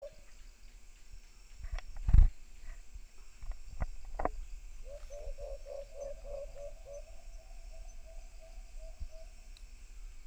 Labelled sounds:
Alor Boobook (Ninox plesseni)
- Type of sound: call
- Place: Mangroves near Barunusa, Indonesia
- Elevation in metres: 20
- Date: 2011-07-04 19:00